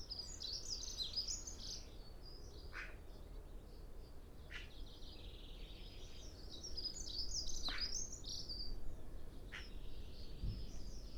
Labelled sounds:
Eurasian Magpie (Pica pica)
- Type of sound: call
- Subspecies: pica
- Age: adult
- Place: Ryedale District (near West Lutton), North Yorkshire, England, United Kingdom
- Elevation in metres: 100
- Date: 2022-03-19 08:00
- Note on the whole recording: Magpie call ... not edited ... background noise ... recorded close to nest site